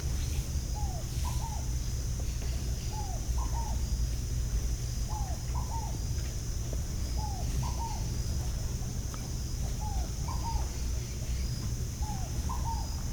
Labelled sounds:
Scaled Dove (Columbina squammata)
- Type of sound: song
- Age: adult
- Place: Araguaína, Tocantins Chácara do Pedro Araujo, Brazil
- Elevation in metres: 220
- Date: 2023-07-11 7:04
- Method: in the hand